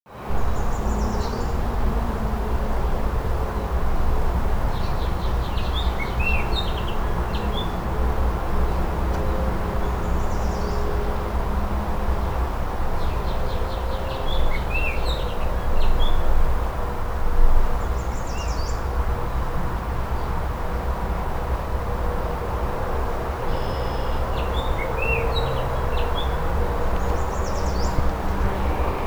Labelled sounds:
Baltimore Oriole (Icterus galbula)
- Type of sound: song
- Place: Toronto, Toronto Division, Ontario, Canada
- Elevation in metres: 160
- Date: 2021-05-22 08:45